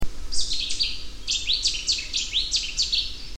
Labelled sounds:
Cetti's Warbler (Cettia cetti)
- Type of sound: song
- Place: Pouzols, Hérault, Languedoc-Roussillon, France
- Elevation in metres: 40
- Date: 2013-05-20 08:00